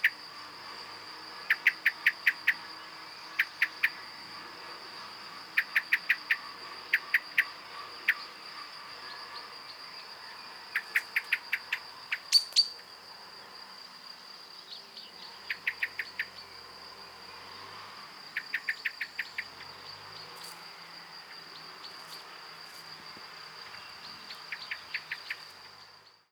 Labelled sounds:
Common Blackbird (Turdus merula)
- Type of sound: alarm call